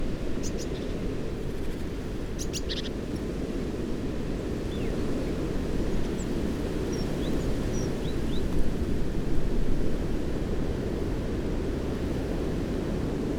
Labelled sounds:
Great Tit (Parus major)
- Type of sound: call, flight call
- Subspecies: newtoni
- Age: adult
- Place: Caerlaverock WWT, Dumfriesshire, Scotland, United Kingdom
- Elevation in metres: 10
- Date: 2022-01-29 09:10
- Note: Great tit call ... dpa 4060s in parabolic to MIxPre3 ... not edited ... background noise ... windy